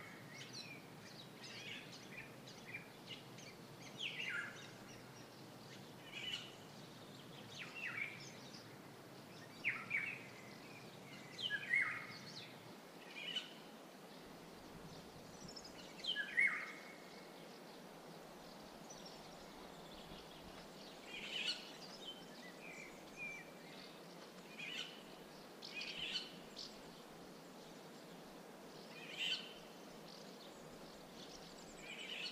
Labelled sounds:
Eurasian Golden Oriole (Oriolus oriolus)